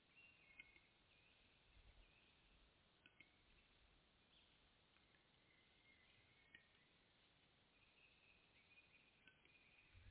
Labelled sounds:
Western Capercaillie (Tetrao urogallus)
- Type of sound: song